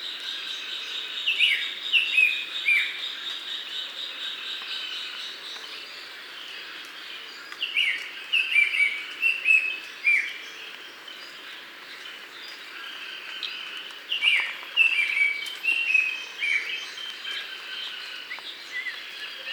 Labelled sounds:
Red-crowned Ant Tanager (Habia rubica)
- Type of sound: song